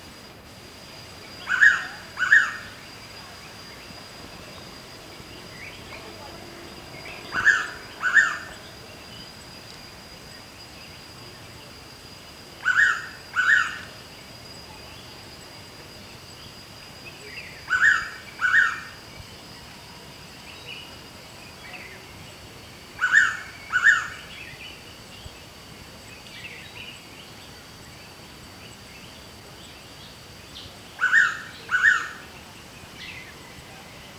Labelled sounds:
Blue-winged Pitta (Pitta moluccensis)
- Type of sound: song
- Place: Tambon Khlong Kiu, Amphoe Ban Bueng, Chang Wat Chon Buri, Thailand
- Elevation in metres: 100
- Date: 1984-06-28 16:30
- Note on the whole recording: Two in trees and on ground, in deciduous, secondary forest on steep slope. Khao Khieo Wildlife Sanctuary